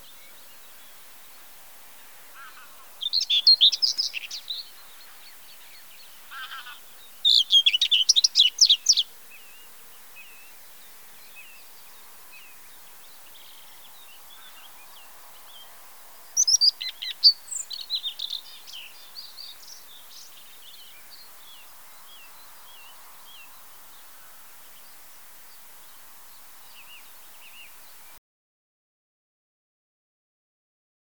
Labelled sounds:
Common Whitethroat (Curruca communis)
- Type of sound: song